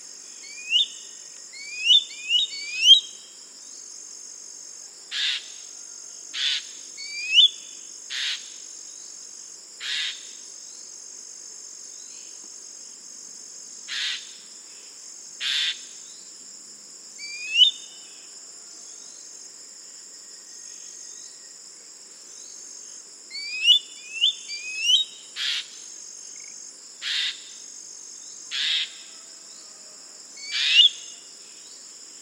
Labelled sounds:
Hair-crested Drongo (Dicrurus hottentottus)
- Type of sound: call